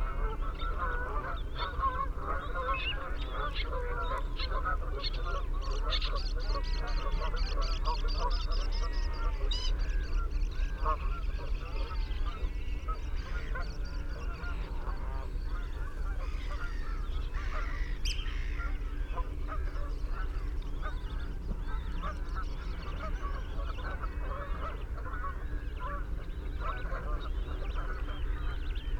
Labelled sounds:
Canada Goose (Branta canadensis)
- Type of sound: call